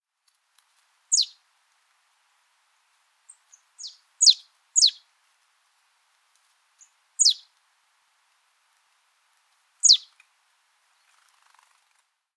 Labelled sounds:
Marsh Tit (Poecile palustris)
- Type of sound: call
- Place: Järveküla, Tarvastu Parish, Viljandi County, Estonia
- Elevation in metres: 50
- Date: 2021-01-01 10:00
- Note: Chiep calls. HPF, NR